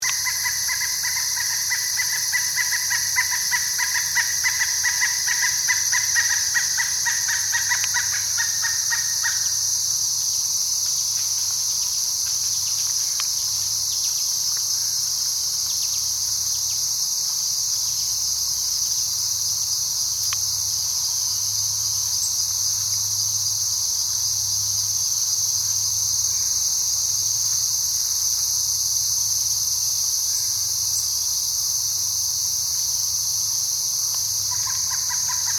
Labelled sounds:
Pileated Woodpecker (Dryocopus pileatus)
- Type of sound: call
- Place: Tama (near Burlington), Des Moines, Iowa, United States
- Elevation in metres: 220
- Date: 2020-09-14 09:00
- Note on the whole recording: Two individuals calling from edge of deciduous woodland